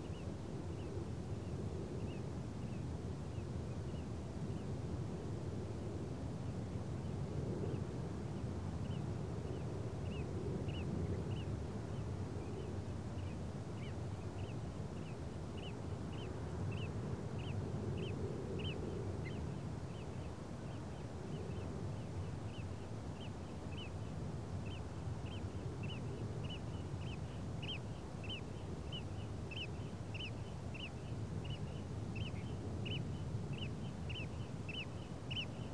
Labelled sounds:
Eurasian Oystercatcher (Haematopus ostralegus)
- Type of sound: nocturnal flight call